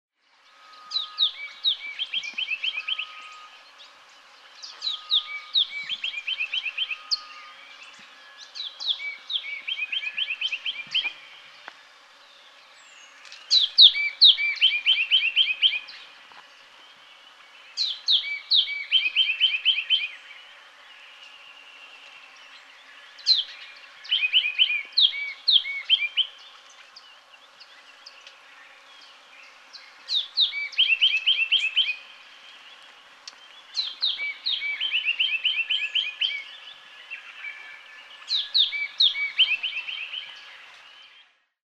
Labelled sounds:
White-browed Scrub Robin (Cercotrichas leucophrys)
- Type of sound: song
- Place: Mutinondo Wilderness area, Northern Province, Zambia
- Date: 2016-09-13 07:00